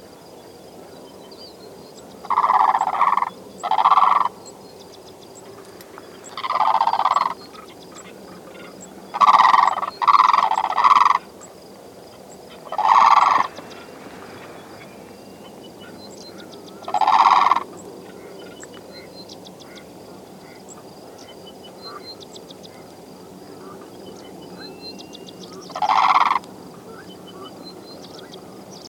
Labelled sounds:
Blue Crane (Grus paradisea)
- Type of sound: call